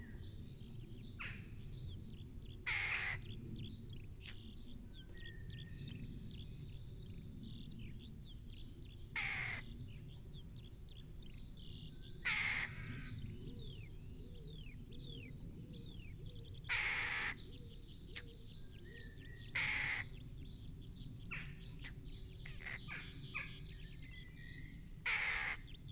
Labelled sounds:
Western Jackdaw (Coloeus monedula)
- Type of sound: call
- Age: juvenile
- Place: Ryedale District (near West Heslerton), North Yorkshire, England, United Kingdom
- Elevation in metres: 160
- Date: 2015-06-10 07:04
- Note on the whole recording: Juvenile jackdaw calls ... not filtered ... parabolic ... background noise